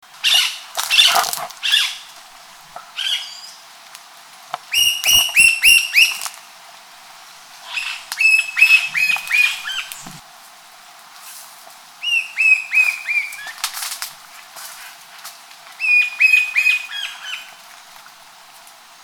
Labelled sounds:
Cream-colored Woodpecker (Celeus flavus)
- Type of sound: alarm call, song
- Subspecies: subflavus
- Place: Belmonte, Bahia, Brazil
- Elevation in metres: 20
- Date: 2017-08-09 07:00